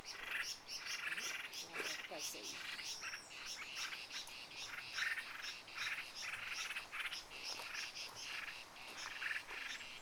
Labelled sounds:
Rusty Laughingthrush (Pterorhinus poecilorhynchus)
- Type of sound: call
- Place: Lalashan, Taiwan
- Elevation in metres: 1600
- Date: 2021-04-06 16:30